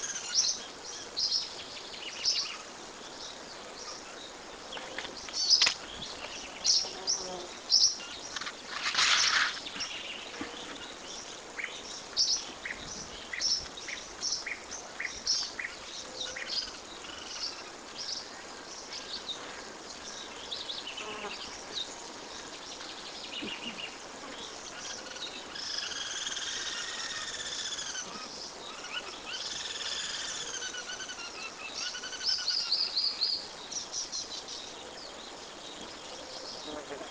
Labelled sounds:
Apical Flycatcher (Myiarchus apicalis)
- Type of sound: song